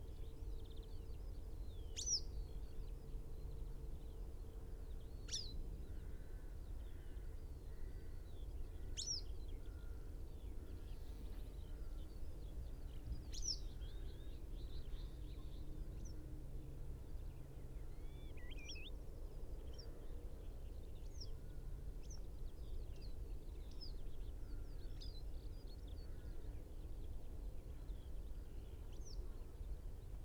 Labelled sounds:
Western Yellow Wagtail (Motacilla flava)